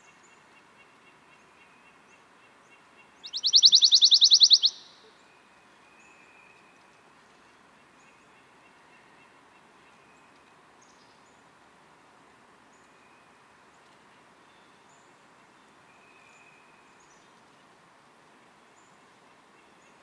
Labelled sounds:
Pine Warbler (Setophaga pinus)
- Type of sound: song
- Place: Lancy Brook Wetlands Brookline / Mason, Hillsborough County, New Hampshire, United States
- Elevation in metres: 110
- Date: 2021-04-10 09:30